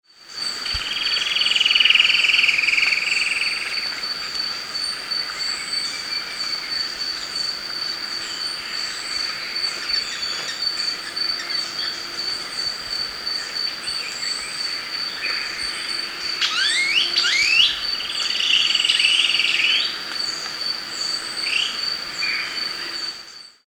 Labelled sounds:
Black-capped Foliage-gleaner (Philydor atricapillus)
- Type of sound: call, song
- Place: RPPN Serra Bonita, Camacan, Bahia., Brazil
- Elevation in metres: 850
- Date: 2017-06-09 06:00